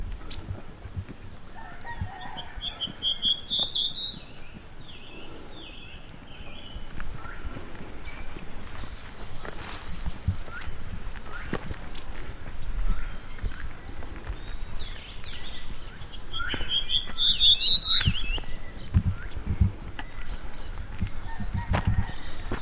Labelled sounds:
Grey-and-gold Warbler (Myiothlypis fraseri)
- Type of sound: song
- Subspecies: fraseri
- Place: Reserva Jorupe, Urraca Lodge and surroundings, Macara, Loja, Ecuador
- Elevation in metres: 650
- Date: 2020-02-09 07:31